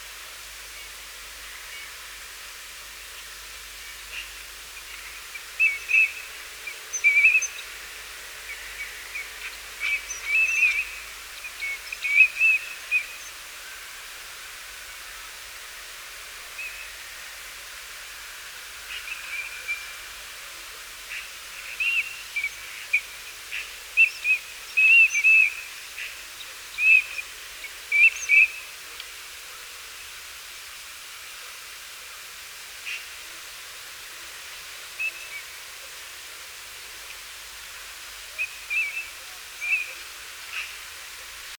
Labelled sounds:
Eurasian Teal (Anas crecca)
- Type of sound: song